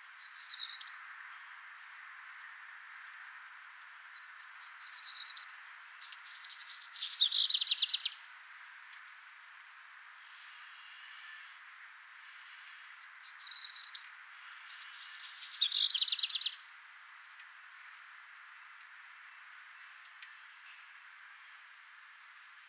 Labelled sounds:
Black Redstart (Phoenicurus ochruros)
- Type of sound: song